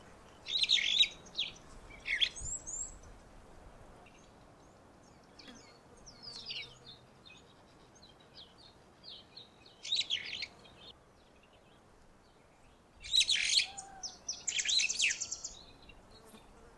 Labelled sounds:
Superb Starling (Lamprotornis superbus)
- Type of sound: song
- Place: Lake Elementaita, Kenya
- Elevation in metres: 1800
- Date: 2015-06-26 09:30